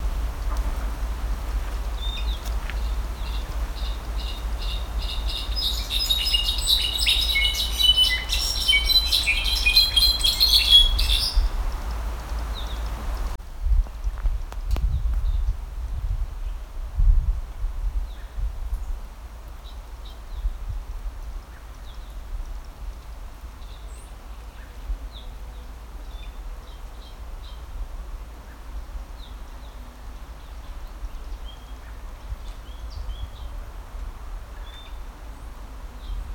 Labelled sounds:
Brown-backed Solitaire (Myadestes occidentalis)
- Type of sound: song
- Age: adult
- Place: Angahuan, Uruapan Municipality, Michoacán, Mexico
- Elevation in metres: 2300
- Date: 2020-02-20 11:06
- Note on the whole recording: Recorded with Voice Record Pro on iPhone7, normalized to -3dB and converted to mp3. Beginning and end trimmed to remove noises by the recordist but otherwise no modifications. Recorded on the path en route to Antigua Iglesia de San Juan Parangaricutiro. This is a compilation of two recordings of the same bird. The first was made at 11:06 am and the second, which begins at 00:13, was made at 11:07 about one minute later. In the second recording, the bird gives several pairs of introductory notes before launching the entire song